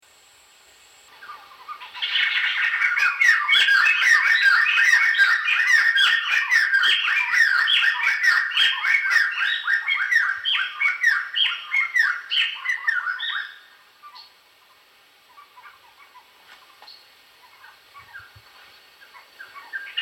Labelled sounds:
Black-hooded Laughingthrush (Garrulax milleti)
- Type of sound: song
- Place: Deo Nui San, Vietnam
- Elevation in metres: 1500